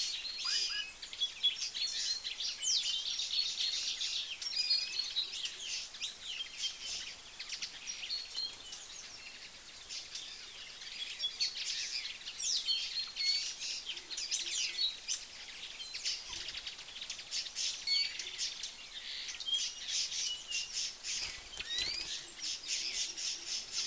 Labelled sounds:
Common Linnet (Linaria cannabina)